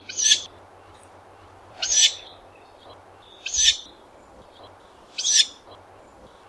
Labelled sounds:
Ural Owl (Strix uralensis)
- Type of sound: call
- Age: juvenile
- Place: Siikalahti, Parikkala, South Karelia, Finland
- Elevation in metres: 70
- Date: 2011-03-15 07:00